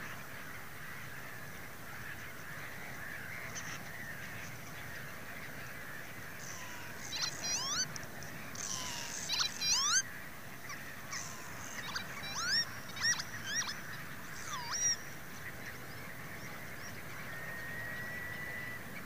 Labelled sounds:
Northern Lapwing (Vanellus vanellus)